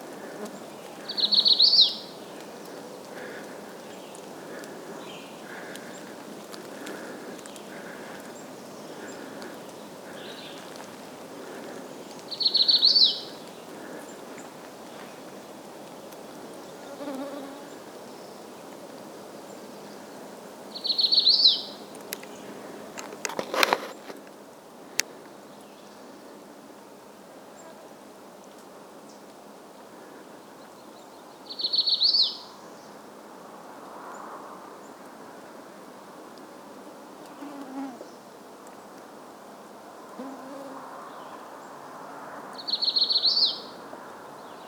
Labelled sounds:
Magnolia Warbler (Setophaga magnolia)
- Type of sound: song
- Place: Cape Breton (near Marion Bridge), Cape Breton Regional Municipality, Nova Scotia, Canada
- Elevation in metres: 10
- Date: 2018-06-09 16:30
- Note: Male MAWA singing a song type that seems to be common in this area